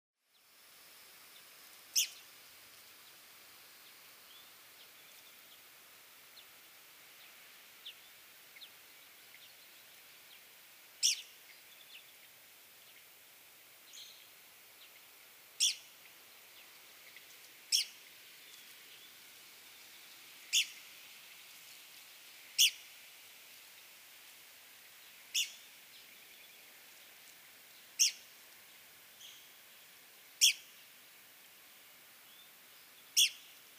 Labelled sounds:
Red-cockaded Woodpecker (Leuconotopicus borealis)
- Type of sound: call, flight call
- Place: Croatan NF, Millis Road area, Carteret County, North Carolina, United States
- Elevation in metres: 10
- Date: 2015-07-08 12:08
- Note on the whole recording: three or four foraging on tree trunks